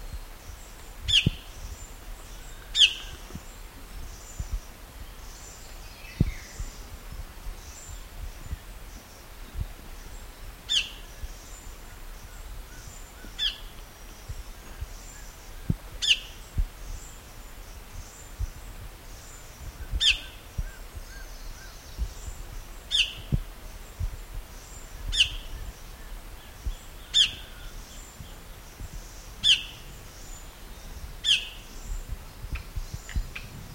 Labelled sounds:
Colombian Mountain Grackle (Macroagelaius subalaris)
- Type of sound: call